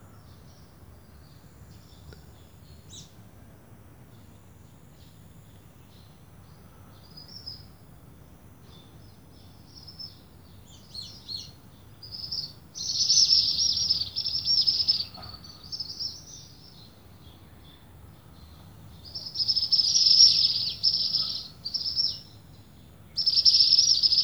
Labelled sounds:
Asian Palm Swift (Cypsiurus balasiensis)
- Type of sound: call